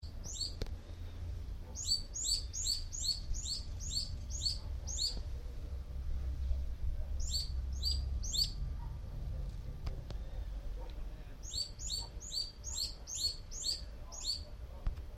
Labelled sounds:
Chiguanco Thrush (Turdus chiguanco)
- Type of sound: alarm call
- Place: Villa Carlos Paz, Córdoba, Argentina
- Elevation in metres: 800
- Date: 2018-05-03 18:09